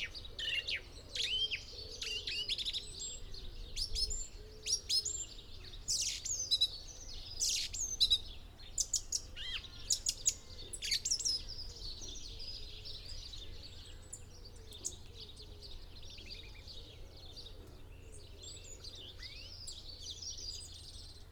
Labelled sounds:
Song Thrush (Turdus philomelos)
- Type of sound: song